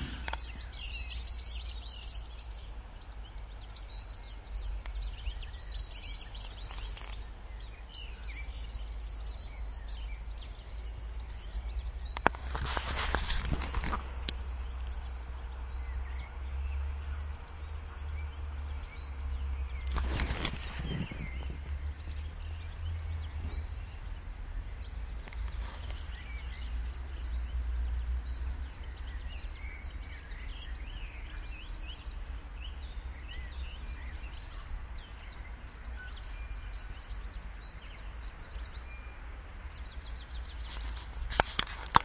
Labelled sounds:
European Goldfinch (Carduelis carduelis)
- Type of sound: song